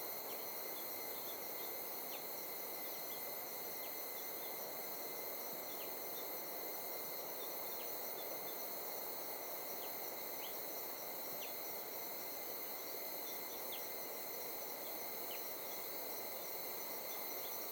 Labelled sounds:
Melanesian Whistler (Pachycephala chlorura)
- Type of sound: call